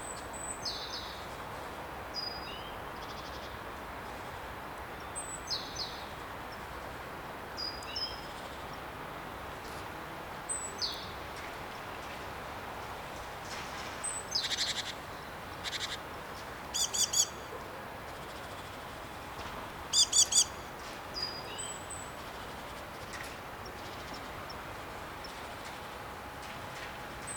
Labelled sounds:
Great Tit (Parus major)